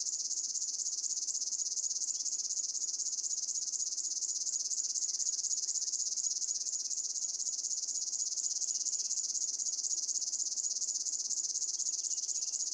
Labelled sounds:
River Warbler (Locustella fluviatilis)
- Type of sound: song